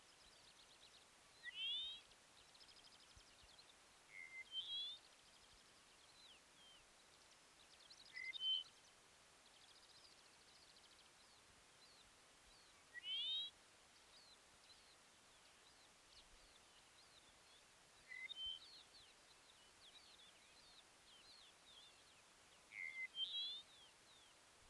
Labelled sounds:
Dupont's Lark (Chersophilus duponti)
- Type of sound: song
- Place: Jerada Province, Oriental, Morocco
- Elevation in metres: 1100
- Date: 2018-04-18 05:30